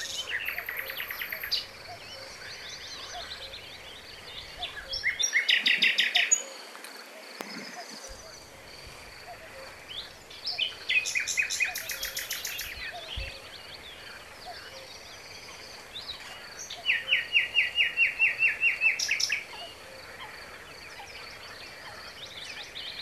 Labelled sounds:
Common Nightingale (Luscinia megarhynchos)
- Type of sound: song